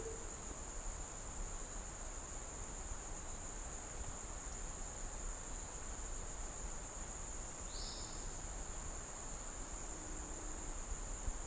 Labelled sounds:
Lemon Dove (Columba larvata)
- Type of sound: song